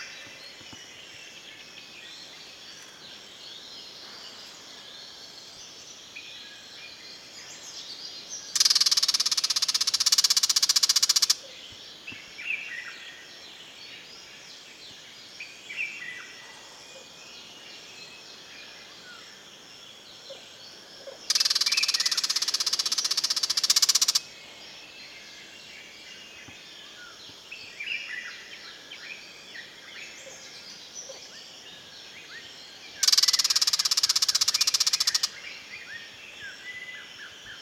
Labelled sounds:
Mackinnon's Shrike (Lanius mackinnoni)
- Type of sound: alarm call